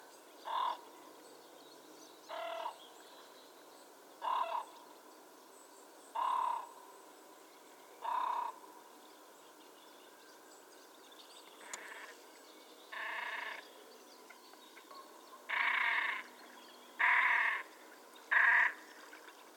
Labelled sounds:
Great Crested Grebe (Podiceps cristatus)
- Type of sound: call
- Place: Forêt Domaniale de Rambouillet (near Les Bréviaires), Yvelines, Île-de-France, France
- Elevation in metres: 170
- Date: 2021-04-08 08:00